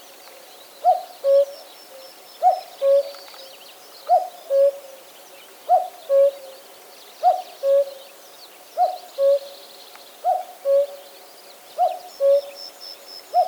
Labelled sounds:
Common Cuckoo (Cuculus canorus)
- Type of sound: song